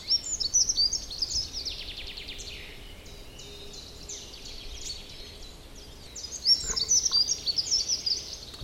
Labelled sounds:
Dunnock (Prunella modularis)
- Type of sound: song
- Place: Gmina Leoncin, mazowieckie, Kampinos National Park, Poland
- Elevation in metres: 80
- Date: 2016-05-21 06:30